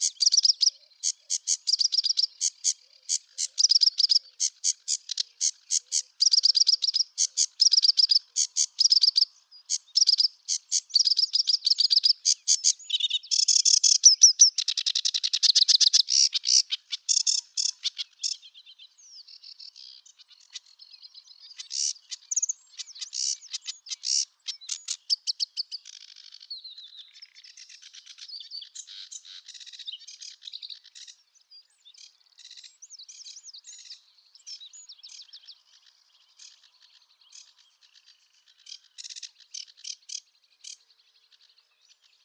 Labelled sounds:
Sedge Warbler (Acrocephalus schoenobaenus)
- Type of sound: song